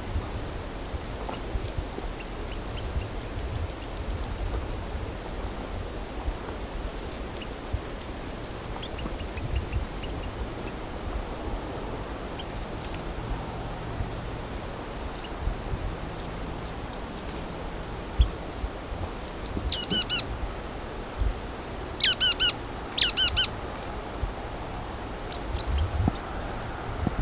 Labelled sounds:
Brown-headed Nuthatch (Sitta pusilla)